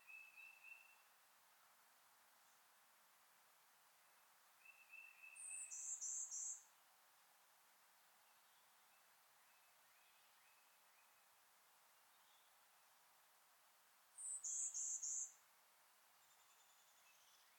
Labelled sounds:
Golden-winged Warbler (Vermivora chrysoptera)
- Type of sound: song